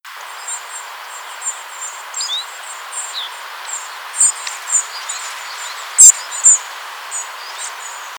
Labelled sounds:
Hawfinch (Coccothraustes coccothraustes)
- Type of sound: flight call
- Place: Baikal Ringing Station, Tankhoy, Irkutsk, Russian Federation
- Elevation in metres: 440
- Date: 2018-05-16 05:42